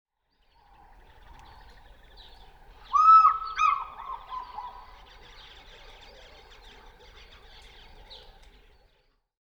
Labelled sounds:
African Fish Eagle (Haliaeetus vocifer)
- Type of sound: song
- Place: Limpopo River, Botswana
- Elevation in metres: 550
- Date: 2023-09-06 06:30